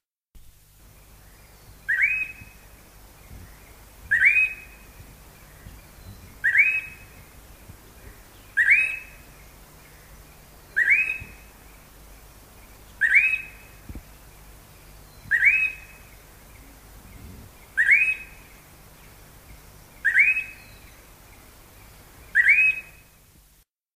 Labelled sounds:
Fülleborn's Boubou (Laniarius fuelleborni)
- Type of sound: call